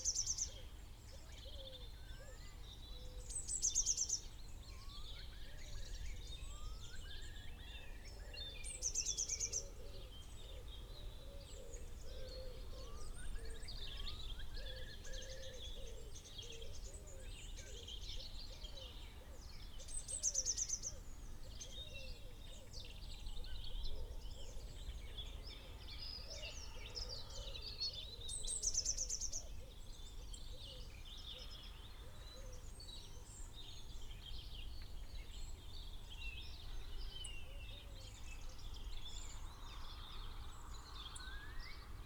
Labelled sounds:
Eurasian Blue Tit (Cyanistes caeruleus)
- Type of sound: call